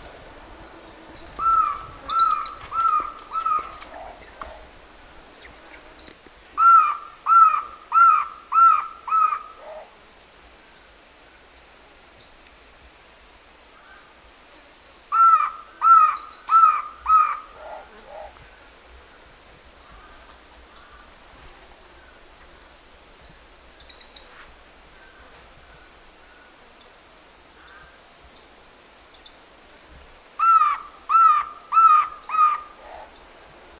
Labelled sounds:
Running Coua (Coua cursor)
- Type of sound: song